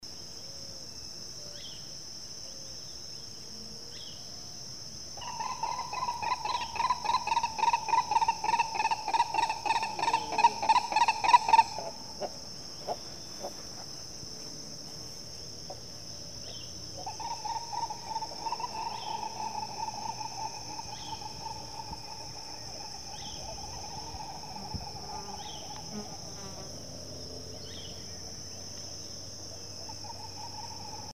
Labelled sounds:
Green Ibis (Mesembrinibis cayennensis)
- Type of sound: call
- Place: Turmalina, SP, Brazil
- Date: 2009-12-27 06:30